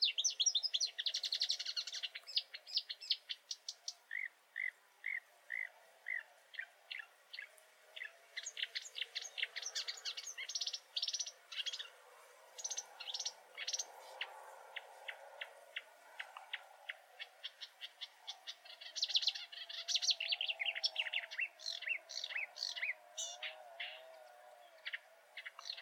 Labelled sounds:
Marsh Warbler (Acrocephalus palustris)
- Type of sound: song